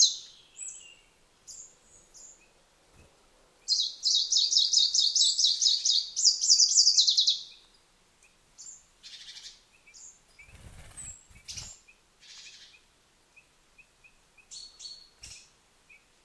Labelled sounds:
Greenish Warbler (Phylloscopus trochiloides)
- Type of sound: song